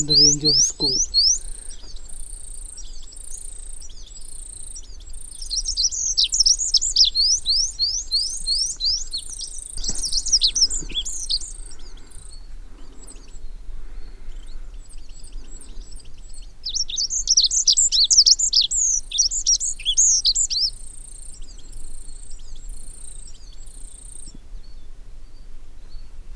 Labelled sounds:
Olive-backed Pipit (Anthus hodgsoni)
- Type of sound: song